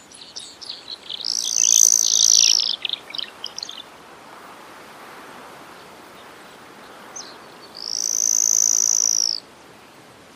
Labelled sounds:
Bay-capped Wren-Spinetail (Spartonoica maluroides)
- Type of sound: song